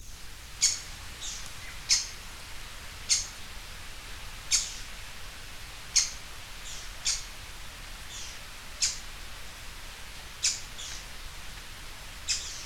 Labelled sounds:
Canebrake Groundcreeper (Clibanornis dendrocolaptoides)